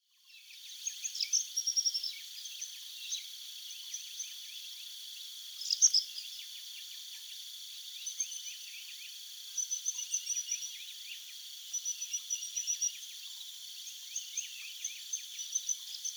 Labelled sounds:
Grey-breasted Prinia (Prinia hodgsonii)
- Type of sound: call, song
- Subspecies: confusa
- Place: Ban Naviang, Phonsavan, Xiangkhouang, Laos
- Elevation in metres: 1200
- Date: 2022-04-10 07:15